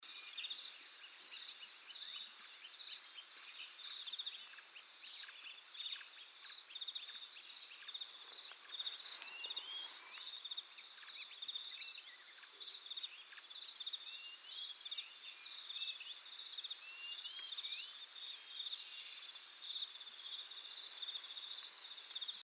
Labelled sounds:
Greater Pewee (Contopus pertinax)
- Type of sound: flight song
- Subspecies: pertinax
- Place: Twilight Campground, Pinaleno Mountains, Graham County, Arizona, United States
- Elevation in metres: 2300
- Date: 2016-05-19 19:13
- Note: picked up by chance while recording another bird, the flight song of a Greater Pewee, starting with some pips, then several songs (throaty calls are Western Tanager in flight); all very faint; relatively level out and back flight from its high perch; 'showboating' type of flight with rocking and gliding and wings held out and tail a little flared, not a big deal, but not like normal sallying flight; a much better flight song recording from Rucker Canyon also has the 'odd' notes like the doubled and tripled notes after 0:10.8 and earlier